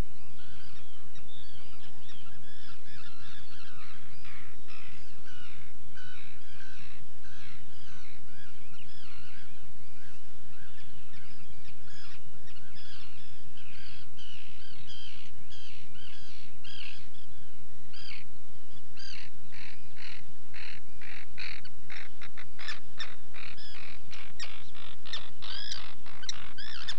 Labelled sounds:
Common Tern (Sterna hirundo)
- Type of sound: flight call